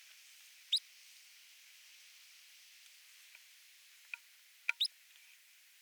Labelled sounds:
Wilson's Plover (Charadrius wilsonia)
- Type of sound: call
- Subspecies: beldingi
- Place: Cerca de Maviri, Ahome, Sinaloa, Mexico
- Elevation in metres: 0
- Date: 2020-06-04 07:00